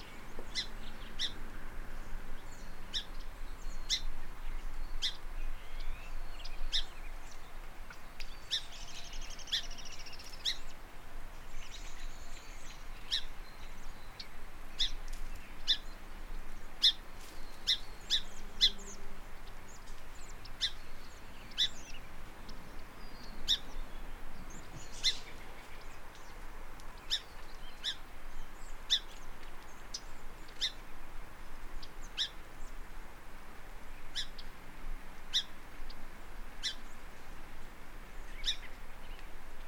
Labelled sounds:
Song Sparrow (Melospiza melodia)